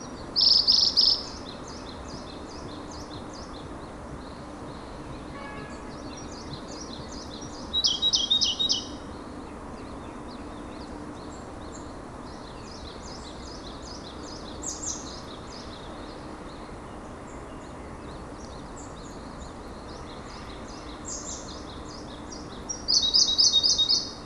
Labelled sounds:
Siberian Blue Robin (Larvivora cyane)
- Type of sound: song